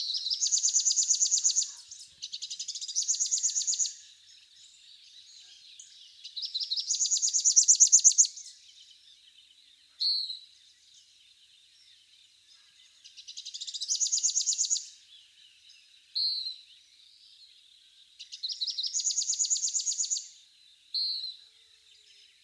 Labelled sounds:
Rufous-capped Warbler (Basileuterus rufifrons)
- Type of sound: song
- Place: San Pablo Etla, San Pablo Etla, Oaxaca, Mexico
- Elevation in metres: 1700
- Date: 2021-05-25 07:00